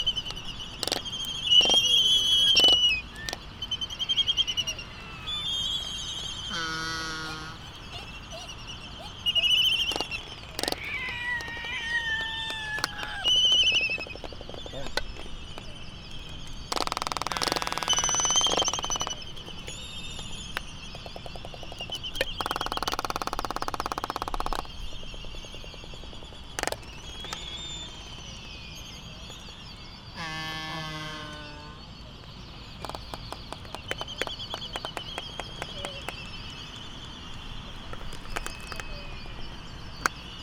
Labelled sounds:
Laysan Albatross (Phoebastria immutabilis)